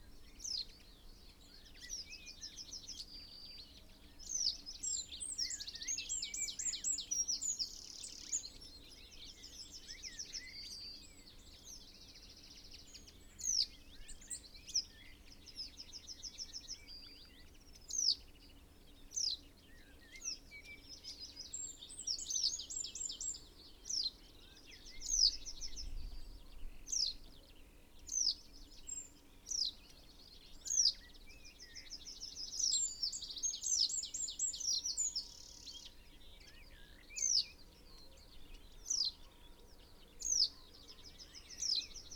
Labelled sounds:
Western Yellow Wagtail (Motacilla flava)